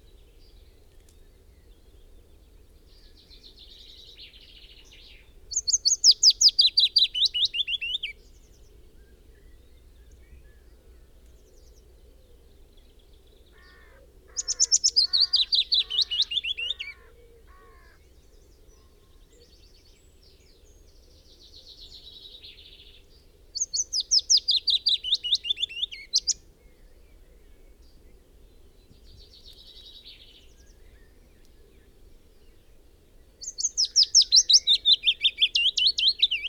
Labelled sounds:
Willow Warbler (Phylloscopus trochilus)
- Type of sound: song